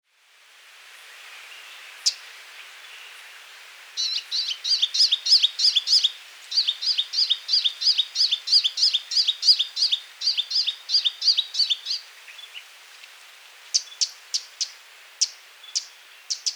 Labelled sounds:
White-bellied Sunbird (Cinnyris talatala)
- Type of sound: song
- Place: Mkushi, Central Province, Zambia
- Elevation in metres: 1200
- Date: 2020-05-07